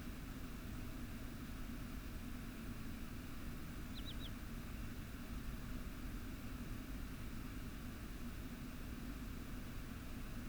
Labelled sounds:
Wood Sandpiper (Tringa glareola)
- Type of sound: nocturnal flight call